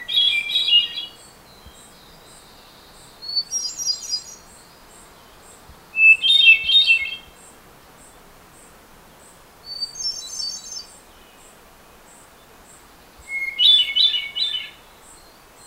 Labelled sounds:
Hermit Thrush (Catharus guttatus)
- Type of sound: song